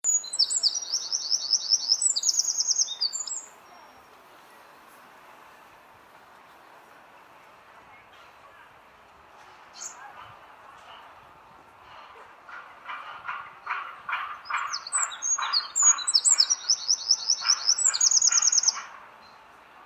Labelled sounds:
Eurasian Wren (Troglodytes troglodytes)
- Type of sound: song
- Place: Paris, Arrondissement de Paris, Île-de-France, France
- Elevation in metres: 40
- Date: 2019-07-09 17:30